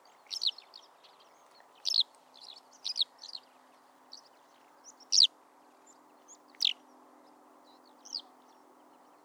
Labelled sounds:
Eurasian Skylark (Alauda arvensis)
- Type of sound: flight call
- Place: Degernäs, Umeå, Västerbottens län, Sweden
- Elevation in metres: 10
- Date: 2018-08-26 08:00